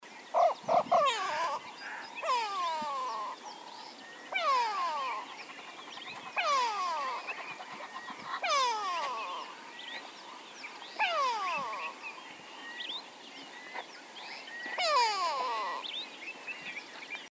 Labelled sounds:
Grey Go-away-bird (Crinifer concolor)
- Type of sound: call
- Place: Marloth Park, Mpumalanga, South Africa
- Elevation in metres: 240
- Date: 2018-11-19 06:00